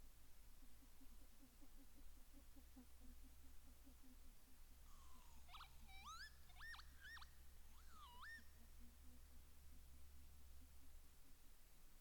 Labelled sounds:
Northern Lapwing (Vanellus vanellus)
- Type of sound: flight call, song
- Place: Scarborough District (near Sawdon), North Yorkshire, England, United Kingdom
- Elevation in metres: 200
- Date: 2021-04-30 03:00